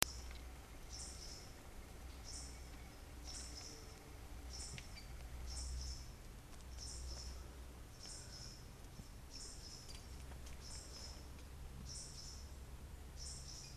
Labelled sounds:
Lesser Violetear (Colibri cyanotus)
- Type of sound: call
- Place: RNA El Dorado, Sierra de Santa Marta, Magdalena, Colombia
- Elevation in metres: 1800